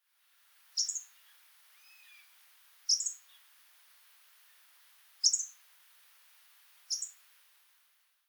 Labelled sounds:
Gansu Leaf Warbler (Phylloscopus kansuensis)
- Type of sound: call
- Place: Phou Sam Soum, Xiangkhouang Province, Laos
- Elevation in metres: 2400
- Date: 2021-01-18 16:15
- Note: Single bird seen feeding along track, calling regularly. First record for Laos and new (regular?) wintering site; previously only known from China/Vietnam border area (Martinex & Kayer 2018, BirdingASIA 29:88-89). Same as XC616968 and XC616970